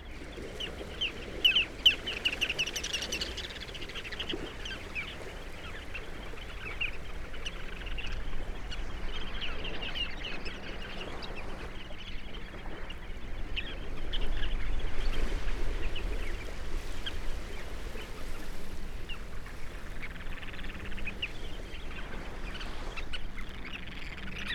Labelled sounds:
Sanderling (Calidris alba)
- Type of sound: call